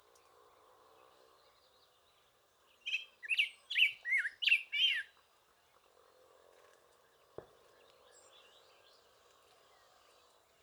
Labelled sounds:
Black-headed Grosbeak (Pheucticus melanocephalus)
- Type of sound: song
- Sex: male
- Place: San Augustin Etla, camino al bosque, Mexico
- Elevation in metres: 1900
- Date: 2023-05-10 07:23